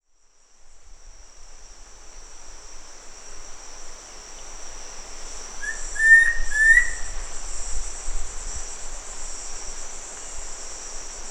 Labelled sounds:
Yellow-breasted Antpitta (Grallaria flavotincta)
- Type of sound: song
- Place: Las Tangaras, Colombia
- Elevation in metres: 1800